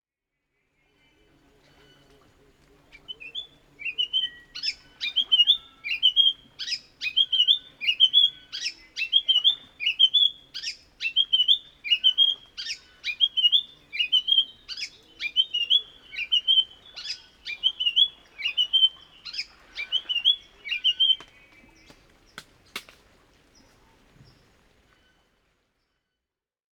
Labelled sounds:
Large-billed Gerygone (Gerygone magnirostris)
- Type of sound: song
- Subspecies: conspicillata
- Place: near Marandan Weser, Batanta, Indonesia
- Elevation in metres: 30
- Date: 2019-08-26 08:30